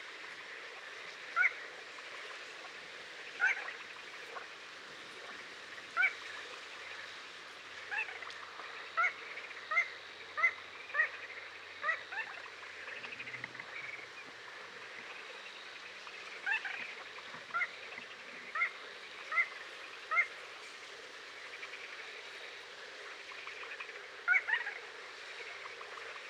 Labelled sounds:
Little Crake (Zapornia parva)
- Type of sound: song